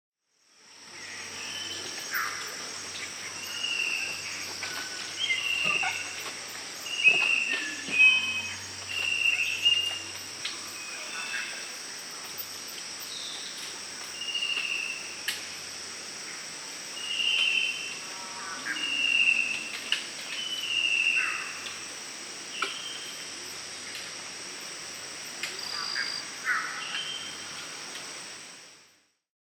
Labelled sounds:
Chestnut-breasted Cuckoo (Cacomantis castaneiventris)
- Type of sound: song
- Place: near Malagufuk, Klasow Valley, Sorong, Papua Barat, Indonesia
- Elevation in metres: 100
- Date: 2019-08-18 08:00